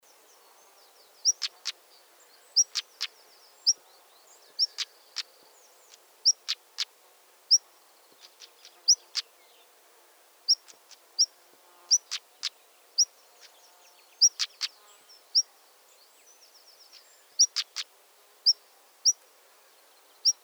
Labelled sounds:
European Stonechat (Saxicola rubicola)
- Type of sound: call, song
- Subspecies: hibernans
- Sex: male
- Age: adult
- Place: Kelling Heath, Norfolk, England, United Kingdom
- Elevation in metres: 80
- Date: 2022-06-18 16:59